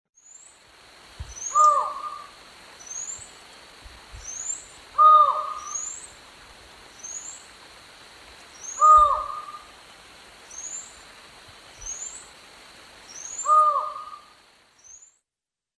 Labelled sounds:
Collared Forest Falcon (Micrastur semitorquatus)
- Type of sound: call
- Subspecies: semitorquatus
- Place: Napo: 'Cabañas San Isidro', 1-2 km SW Cosanga, Ecuador
- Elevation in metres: 2100
- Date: 1995-04-23